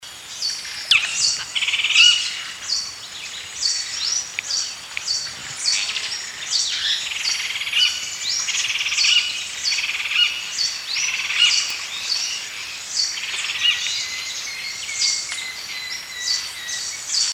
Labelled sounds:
Yellow-tufted Woodpecker (Melanerpes cruentatus)
- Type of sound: call
- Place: Orellana: 'Maxus' road km 37 (27 km SSE Pompeya), Ecuador
- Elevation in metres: 250
- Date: 1994-11-04 9:00